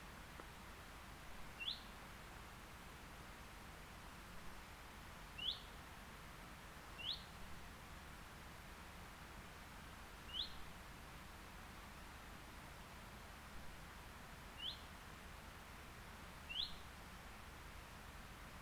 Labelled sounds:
Common Chiffchaff (Phylloscopus collybita)